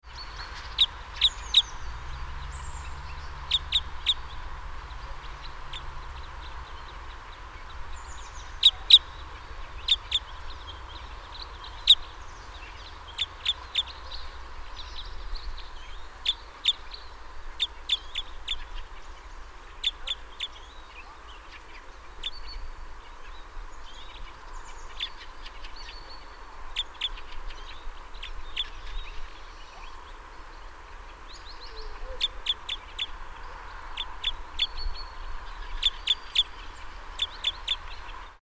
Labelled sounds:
Red Crossbill (Loxia curvirostra)
- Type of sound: call
- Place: Gmina Kościelisko (near Kościelisko), tatrzański, małopolskie, Poland
- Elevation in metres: 950
- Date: 2015-11-12 08:20